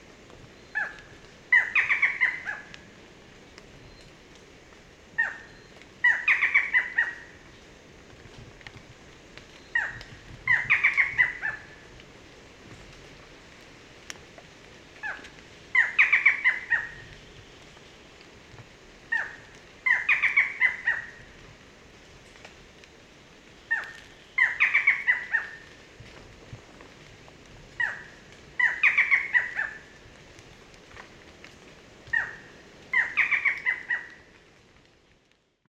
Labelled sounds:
Barred Forest Falcon (Micrastur ruficollis)
- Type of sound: call